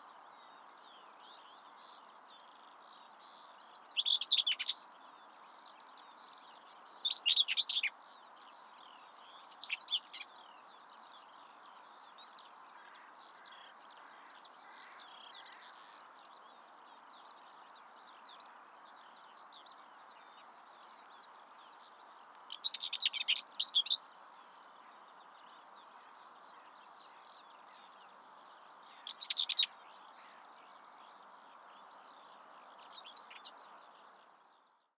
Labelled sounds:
Common Whitethroat (Curruca communis)
- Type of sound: song